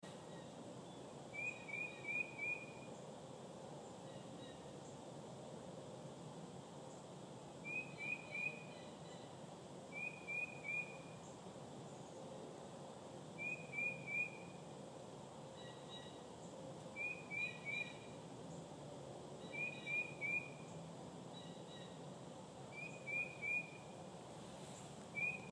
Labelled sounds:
Tufted Titmouse (Baeolophus bicolor)
- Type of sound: song
- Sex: male
- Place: Windsor, Dane County, Wisconsin, United States
- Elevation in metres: 280
- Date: 2015-03-10 13:30
- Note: Is this Blue Jay countersinging with the titmouse? Titmouse had been singing almost nonstop for 15 minutes. Occasionally flitting from tree to tree. A silent titmouse also in same area